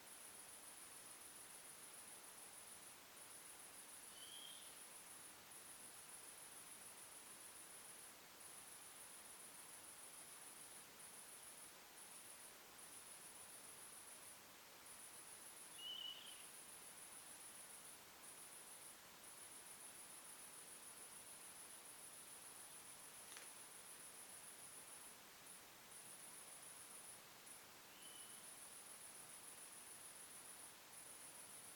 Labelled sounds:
Water Rail (Rallus aquaticus)
- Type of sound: nocturnal flight call
- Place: Wilhelminaoord, Westerveld, Drenthe, Netherlands
- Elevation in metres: 10
- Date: 2022-08-18 23:42